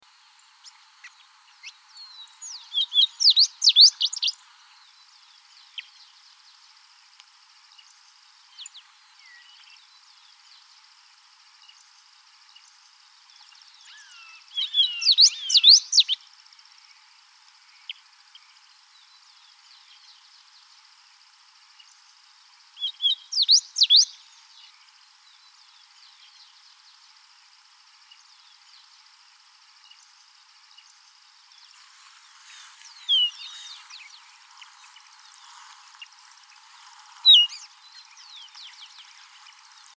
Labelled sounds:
Tropeiro Seedeater (Sporophila beltoni)
- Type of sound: song
- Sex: male
- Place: Bom Jesus, Rio Grande do Sul, Brazil
- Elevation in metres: 900
- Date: 2017-11-23 09:00
- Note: short song